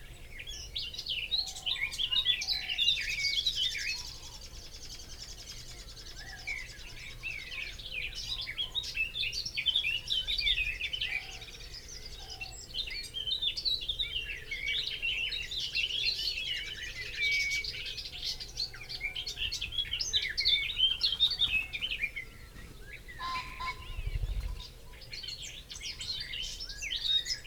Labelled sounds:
Garden Warbler (Sylvia borin)
- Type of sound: song